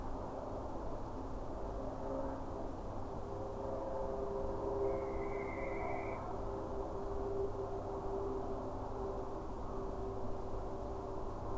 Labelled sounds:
Western Barn Owl (Tyto alba)
- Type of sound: nocturnal flight call
- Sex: male
- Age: adult
- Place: Great Britain (near Huddersfield), West Yorkshire, England, United Kingdom
- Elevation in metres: 150
- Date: 2021-05-02 22:32